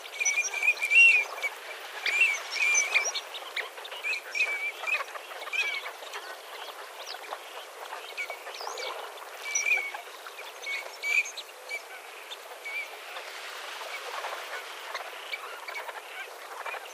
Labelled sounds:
Eurasian Teal (Anas crecca)
- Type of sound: call
- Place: S´Albufera, Mallorca, Spain
- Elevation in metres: 0
- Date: 2017-03-09 10:00